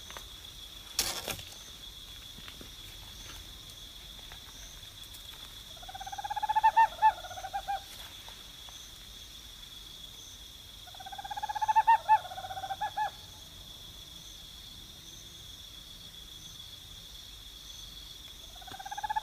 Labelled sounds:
Tropical Screech Owl (Megascops choliba)